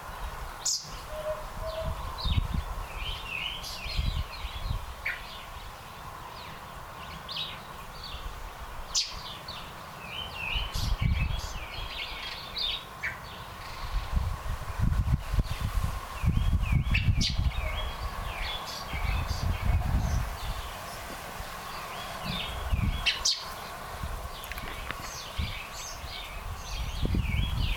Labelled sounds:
Karoo Thrush (Turdus smithi)
- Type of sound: call
- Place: Fleurdal, Bloemfontein, Free State, South Africa
- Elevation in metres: 1400
- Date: 2021-12-31 17:30